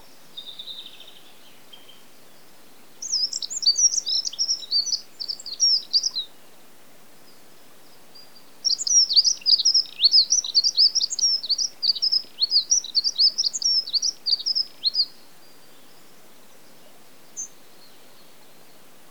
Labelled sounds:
Dunnock (Prunella modularis)
- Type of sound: song